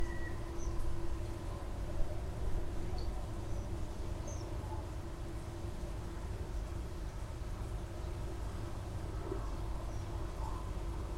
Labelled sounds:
Tree Pipit (Anthus trivialis)
- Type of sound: call, nocturnal flight call
- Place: Moeskroen, Henegouwen, Waals Gewest, Belgium
- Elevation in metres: 30
- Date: 2021-08-31 05:59